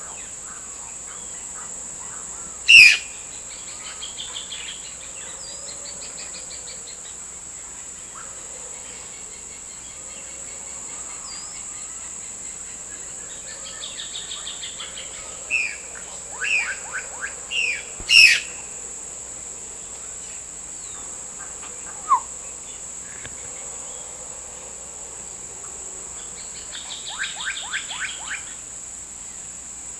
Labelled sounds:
Violaceous Jay (Cyanocorax violaceus)
- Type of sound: song